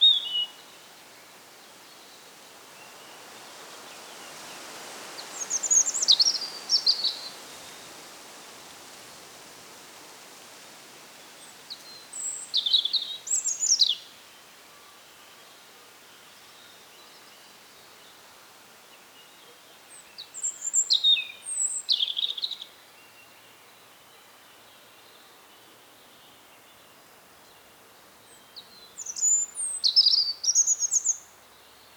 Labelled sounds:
European Robin (Erithacus rubecula)
- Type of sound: song